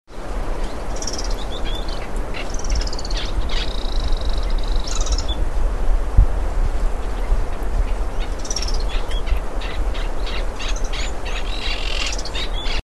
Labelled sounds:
Short-billed Canastero (Asthenes baeri)
- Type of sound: song?
- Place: Fortín Toledo, Dpto Boquerón, Paraguay
- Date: 2007-10-10